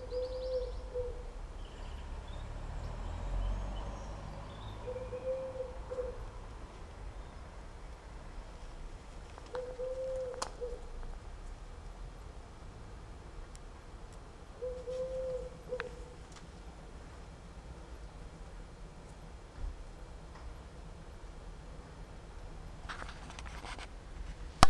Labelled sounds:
Eurasian Collared Dove (Streptopelia decaocto)
- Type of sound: song